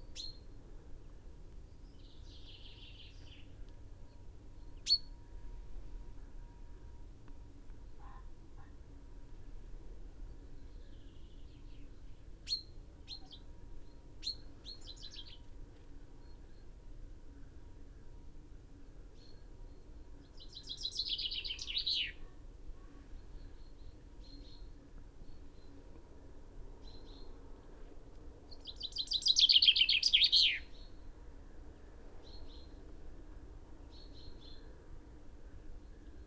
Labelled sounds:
Common Chaffinch (Fringilla coelebs)